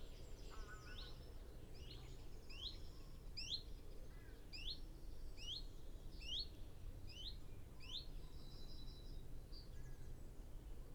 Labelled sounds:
Common Chiffchaff (Phylloscopus collybita)
- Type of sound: call